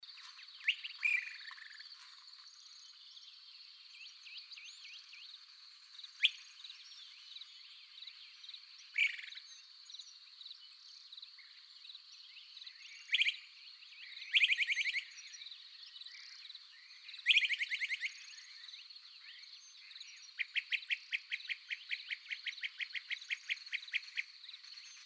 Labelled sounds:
Brown-crested Flycatcher (Myiarchus tyrannulus)
- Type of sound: call
- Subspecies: magister
- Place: Portal, Arizona, United States
- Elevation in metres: 1400
- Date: 2012-07-05 05:01
- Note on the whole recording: pre-sunrise, post-dawn song calls and interactions in the riparian, after leaving the mesquites; divided cut, 1st part of two